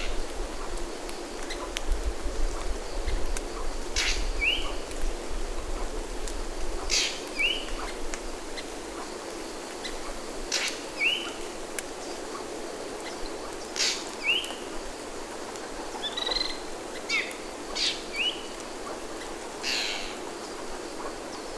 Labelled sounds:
Bronzed Drongo (Dicrurus aeneus)